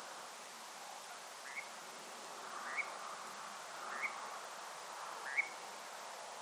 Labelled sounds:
European Nightjar (Caprimulgus europaeus)
- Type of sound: flight call, nocturnal flight call
- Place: Arrondissement de Vannes (near Sérent), Morbihan, Brittany, France
- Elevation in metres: 60
- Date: 2024-04-25 04:00